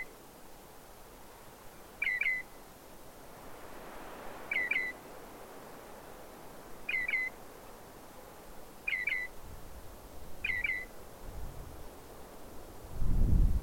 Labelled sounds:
Loggerhead Shrike (Lanius ludovicianus)
- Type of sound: call